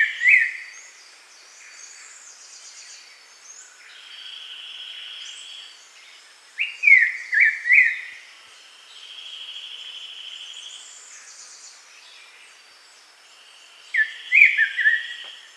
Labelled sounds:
Black-throated Grosbeak (Saltator fuliginosus)
- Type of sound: song